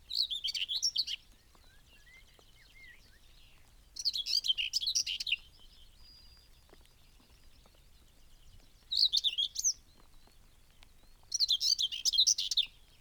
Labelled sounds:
Common Whitethroat (Curruca communis)
- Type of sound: song